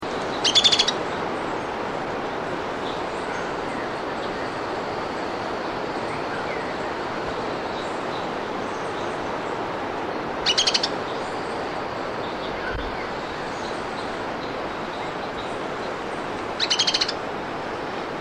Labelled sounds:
Fork-tailed Tody-Tyrant (Hemitriccus furcatus)
- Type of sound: song
- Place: Casa Farinha, near Ubatuba, RJ, Brazil
- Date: 2006-09-22